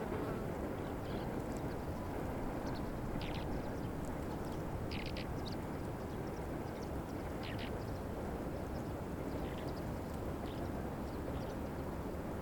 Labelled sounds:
Turkestan Short-toed Lark (Alaudala heinei)
- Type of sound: flight call
- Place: Besh Barmag, Azerbaijan
- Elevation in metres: -10
- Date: 2018-09-29 09:00